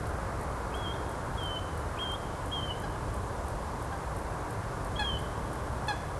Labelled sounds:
European Golden Plover (Pluvialis apricaria)
- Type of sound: nocturnal flight call
- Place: Le Mesnil-Saint-Denis, Yvelines, Île-de-France, France
- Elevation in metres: 170
- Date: 2020-12-07 22:00